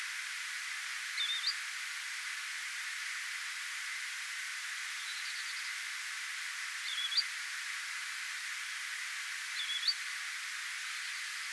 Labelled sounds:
Green Sandpiper (Tringa ochropus)
- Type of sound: flight call, nocturnal flight call
- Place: Ixelles Couronne, Bruxelles, Belgium
- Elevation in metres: 80
- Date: 2023-07-11 04:00